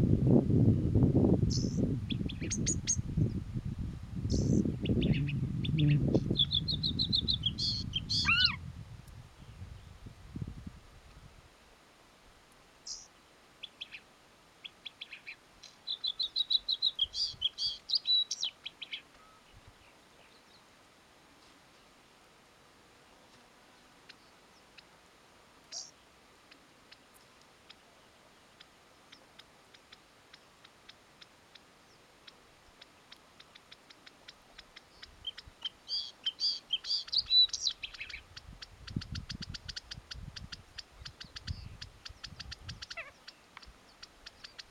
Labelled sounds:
Bluethroat (Luscinia svecica)